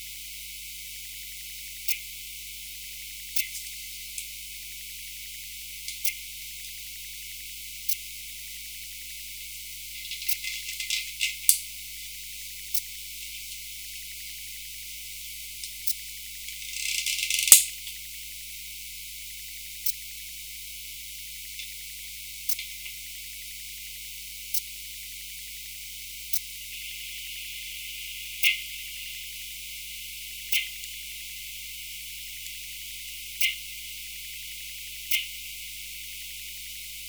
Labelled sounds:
Maquis Bush-cricket (Rhacocleis silvestrii)
- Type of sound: calling song